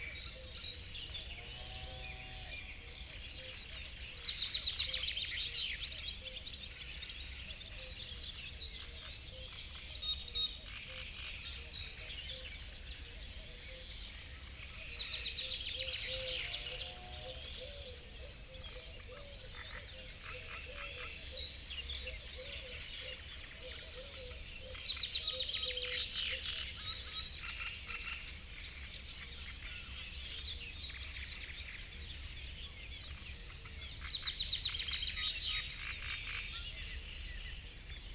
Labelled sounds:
Marsh Frog (Pelophylax ridibundus)
- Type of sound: advertisement call